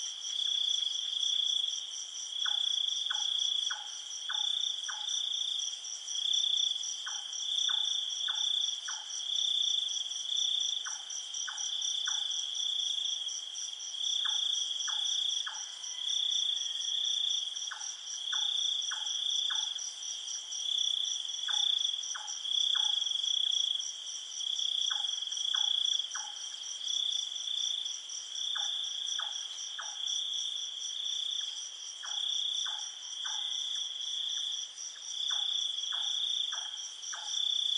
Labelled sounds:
Large-tailed Nightjar (Caprimulgus macrurus)
- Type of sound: song